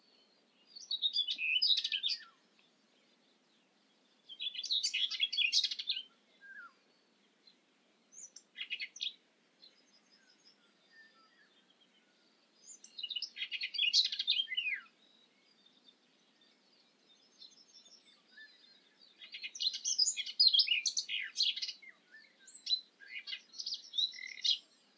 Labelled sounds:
Common Whitethroat (Curruca communis)
- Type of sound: song
- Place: Oder-Spree (near Tauche), Brandenburg, Germany
- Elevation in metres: 70
- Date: 2020-06-22 04:23